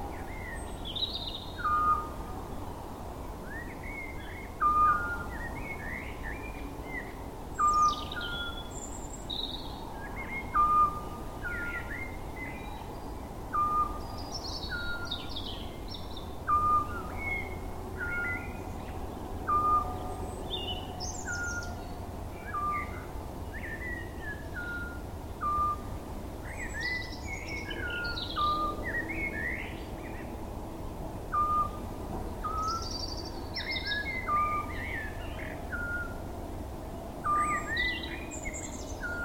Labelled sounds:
Eurasian Scops Owl (Otus scops)
- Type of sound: song